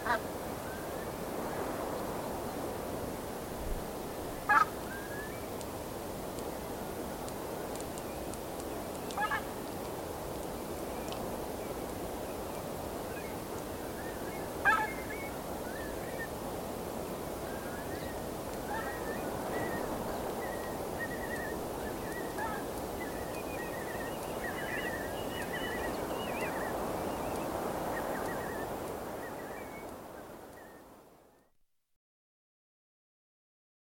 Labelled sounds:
Pink-footed Goose (Anser brachyrhynchus)
- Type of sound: flight call
- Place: Terrington Marsh, Norfolk, United Kingdom
- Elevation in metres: 0
- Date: 2005-11-23 09:00
- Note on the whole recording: Call of a lone bird flying over marsh